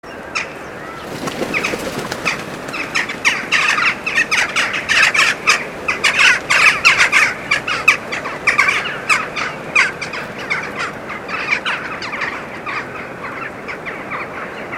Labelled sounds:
Western Jackdaw (Coloeus monedula)
- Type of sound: flight call
- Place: Cheboksary, gorod Cheboksary, Республика Чувашская - Чувашия, Russian Federation
- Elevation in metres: 190
- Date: 2015-02-22 11:30